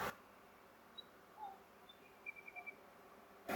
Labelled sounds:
Little Grebe (Tachybaptus ruficollis)
- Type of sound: nocturnal flight call
- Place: Jarrow, County Durham, Great Britain, United Kingdom
- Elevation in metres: 30
- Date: 2020-04-30 01:26